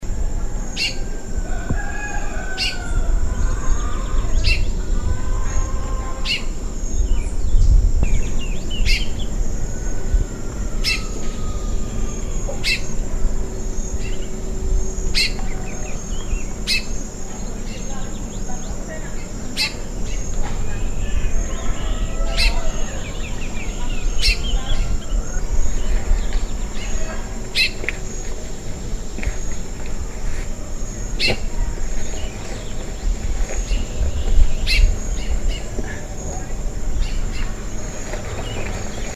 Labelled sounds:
Lemon-rumped Tanager (Ramphocelus icteronotus)
- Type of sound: song
- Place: Bahía Solano, Choco, Colombia
- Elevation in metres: 20
- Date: 2012-11-22 07:00